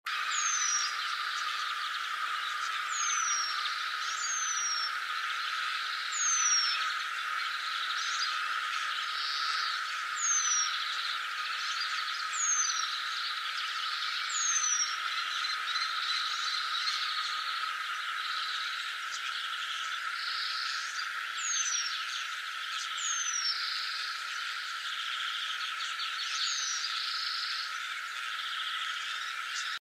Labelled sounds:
Eurasian Penduline Tit (Remiz pendulinus)
- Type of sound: call
- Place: paseo de san juan de aznalfarache, sevilla, andalucía, Spain
- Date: 2015-04-11